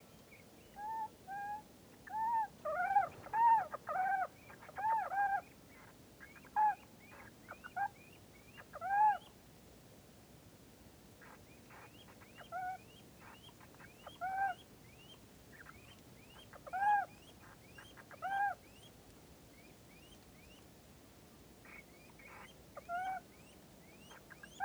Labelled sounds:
Little Owl (Athene noctua)
- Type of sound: call
- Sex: female, male
- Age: adult
- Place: near Hessay, York, England, United Kingdom
- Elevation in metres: 20
- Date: 2023-03-20 00:30
- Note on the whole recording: calls leading up to and including copulation at nest site; unmodified recording